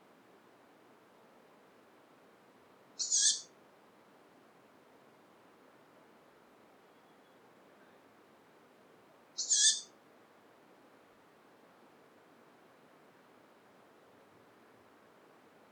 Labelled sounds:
Tawny Owl (Strix aluco)
- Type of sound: begging call